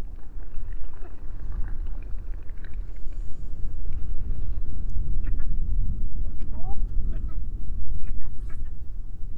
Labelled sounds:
Stejneger's Scoter (Melanitta stejnegeri)
- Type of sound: flight call
- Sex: female, male
- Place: Bayandelger, Töv, Mongolia
- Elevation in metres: 1300
- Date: 2023-05-22 14:23
- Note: Birds in flight, disturbed by a small tornado passing across the lake